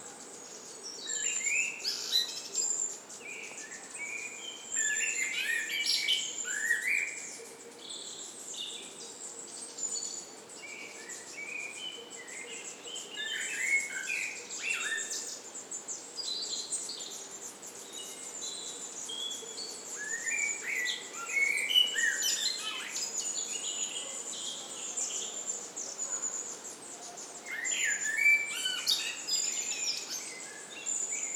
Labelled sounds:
Common Blackbird (Turdus merula)
- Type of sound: song